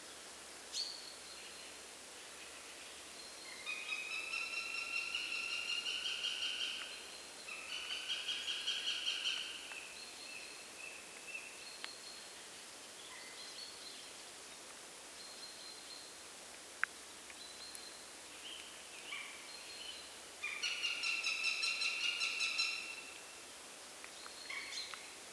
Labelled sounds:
Northern Goshawk (Accipiter gentilis)
- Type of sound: song